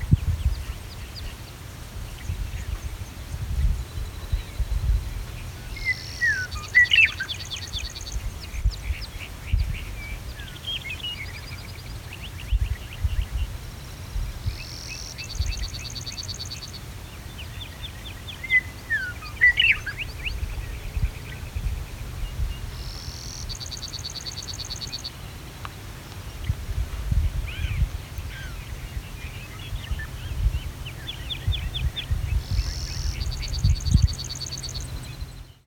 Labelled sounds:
Lark Bunting (Calamospiza melanocorys)
- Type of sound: song